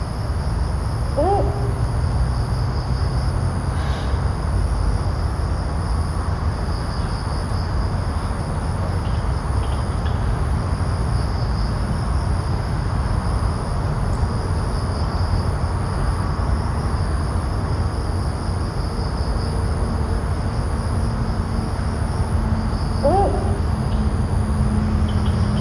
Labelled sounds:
Spotted Wood Owl (Strix seloputo)
- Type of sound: call
- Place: Singapore
- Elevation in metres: 40
- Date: 2022-06-18 19:00